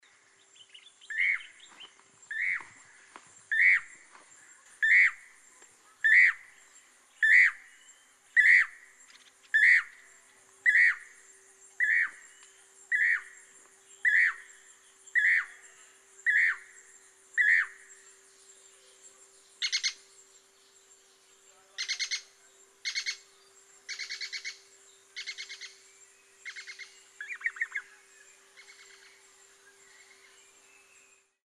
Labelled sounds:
Levaillant's Cuckoo (Clamator levaillantii)
- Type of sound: call, song
- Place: Janjanbureh, Janjanbureh, Central River, Gambia
- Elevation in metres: 10
- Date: 2018-06-23 17:30